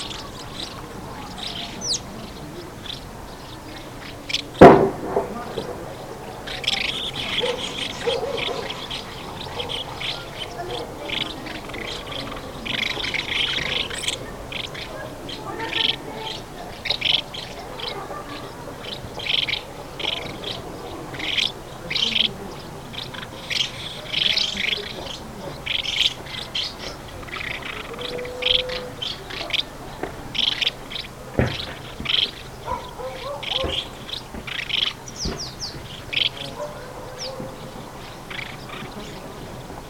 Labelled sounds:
Common House Martin (Delichon urbicum)